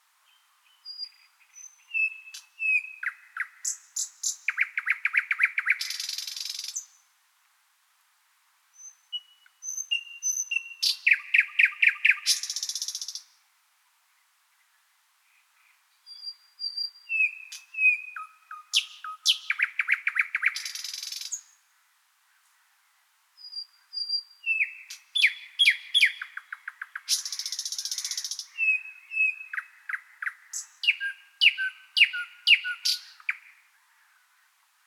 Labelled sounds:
Thrush Nightingale (Luscinia luscinia)
- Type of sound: song